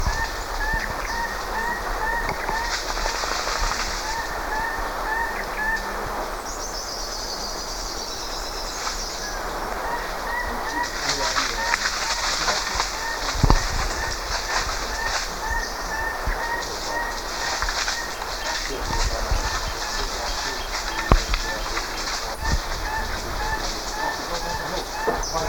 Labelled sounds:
Plate-billed Mountain Toucan (Andigena laminirostris)
- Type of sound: call
- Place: Tandayapa Valley, Pichincha, Ecuador
- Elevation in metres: 2200
- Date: 1996-11-23